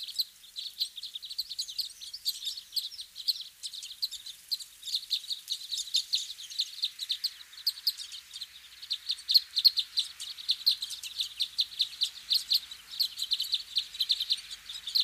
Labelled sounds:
Red Crossbill (Loxia curvirostra)